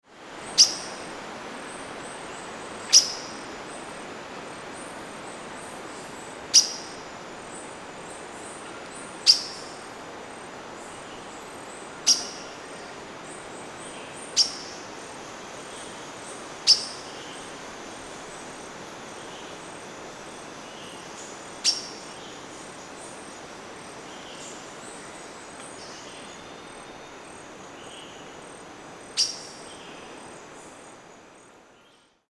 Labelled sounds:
Black-tailed Leaftosser (Sclerurus caudacutus)
- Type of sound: call
- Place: Mont Itoupé, French Guiana
- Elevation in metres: 570
- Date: 2010-10-09